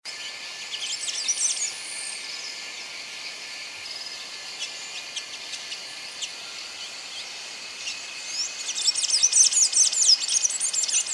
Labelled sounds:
Palm Tanager (Thraupis palmarum)
- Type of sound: song,call
- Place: Fazenda Pedra Branca, Estação Ecológica de Murici, Murici, Alagoas, Brazil
- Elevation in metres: 420
- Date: 2018-03-02 17:16
- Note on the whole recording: DCB 745-11a